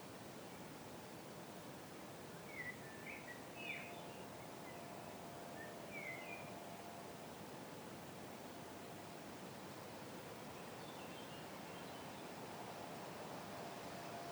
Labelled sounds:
Common Blackbird (Turdus merula)
- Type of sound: song